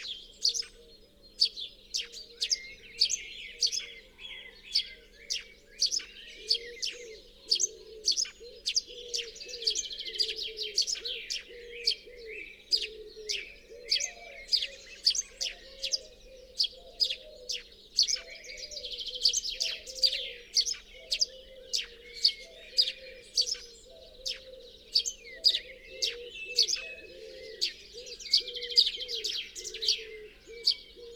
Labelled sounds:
Eurasian Tree Sparrow (Passer montanus)
- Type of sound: call